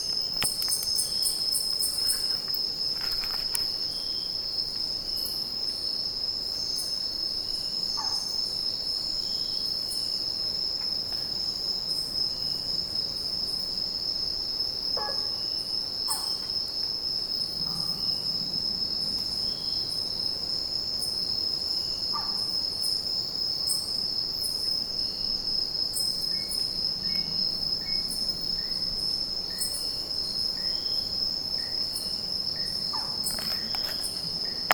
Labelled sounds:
Philippine Frogmouth (Batrachostomus septimus)
- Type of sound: call
- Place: Sibaliw Research Station Panay, Philippines
- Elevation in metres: 700
- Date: 2018-04-19 19:00
- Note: Appears to have been a juvenile